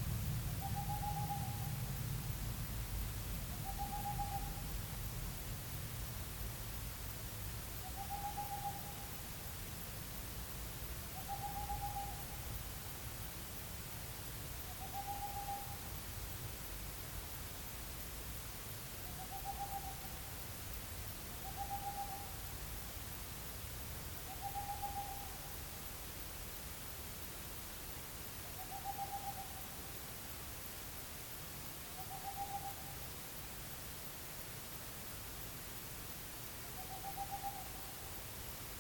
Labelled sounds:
Boreal Owl (Aegolius funereus)